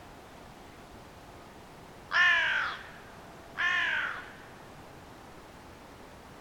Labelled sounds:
Carrion Crow (Corvus corone)
- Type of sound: nocturnal flight call
- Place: Great Britain (near London), Greater London, England, United Kingdom
- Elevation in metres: 70
- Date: 2020-11-23 03:20